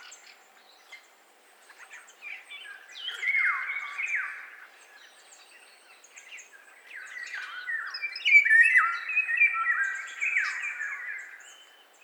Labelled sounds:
Eurasian Golden Oriole (Oriolus oriolus)